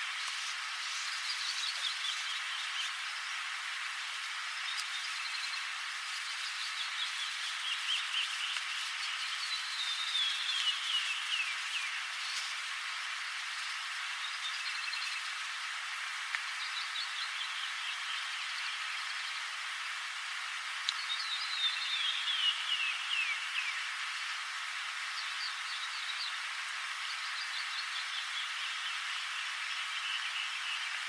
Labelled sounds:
Canyon Wren (Catherpes mexicanus)
- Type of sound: song